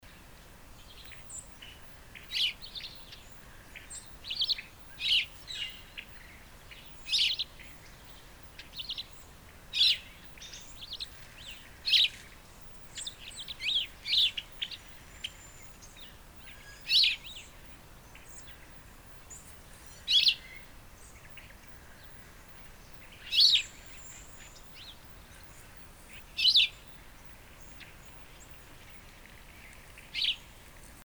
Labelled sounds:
Cassin's Finch (Haemorhous cassinii)
- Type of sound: call
- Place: Malheur NWR headquarters, Harney Co., OR, United States
- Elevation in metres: 1273
- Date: 2009-09-15 9:20